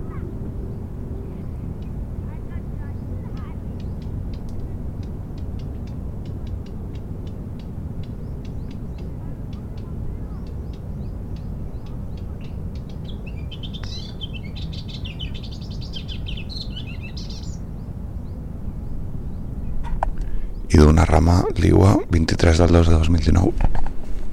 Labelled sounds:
Sykes's Warbler (Iduna rama)